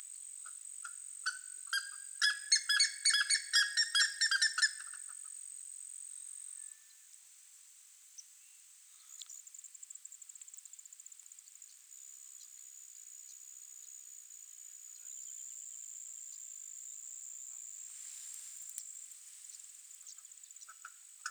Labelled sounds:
Plumbeous Ibis (Theristicus caerulescens)
- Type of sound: call
- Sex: female, male
- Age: adult
- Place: Barra do Quaraí, Rio Grande do Sul, Brazil
- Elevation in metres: 50
- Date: 2023-07-27